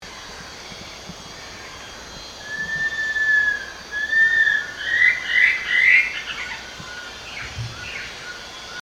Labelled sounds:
Long-billed Woodcreeper (Nasica longirostris)
- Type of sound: song
- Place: Cristalino Jungle Lodge, Alta Floresta, Mato Grosso, Brazil
- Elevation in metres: 260
- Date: 2018-10-06 06:00
- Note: About 50ft away in igapo/terra firme forest border. Low pass filter to remove insect noise. Same individual as XC437558